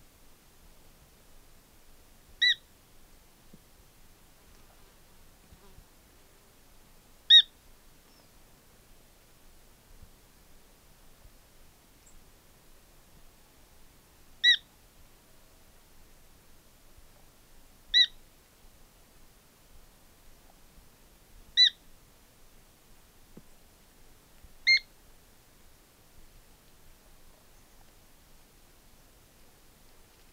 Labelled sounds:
Mouse-colored Tapaculo (Scytalopus speluncae)
- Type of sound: call